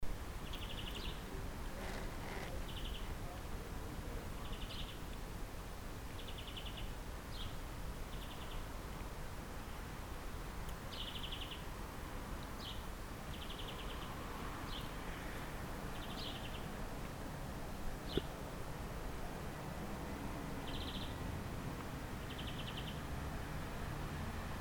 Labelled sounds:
European Greenfinch (Chloris chloris)
- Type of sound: song
- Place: Hlinsko, Chrudim District, Pardubice Region, Czech Republic
- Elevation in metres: 550
- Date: 2014-06-07 11:30